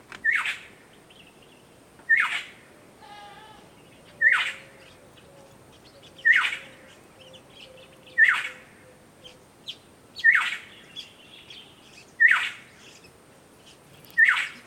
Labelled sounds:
Yellow-crowned Gonolek (Laniarius barbarus)
- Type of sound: song
- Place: Kataba1 (near Diannah), Bignona, Région de Ziguinchor, Senegal
- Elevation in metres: 0
- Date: 2023-12-13 16:00
- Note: Not edited sound record